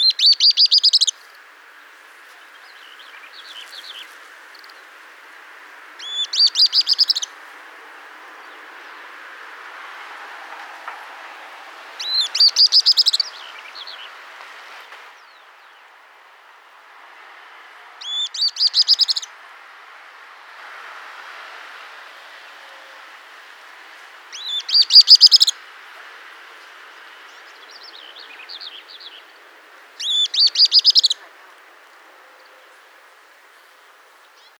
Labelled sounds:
Rusty-fronted Canastero (Asthenes ottonis)
- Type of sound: song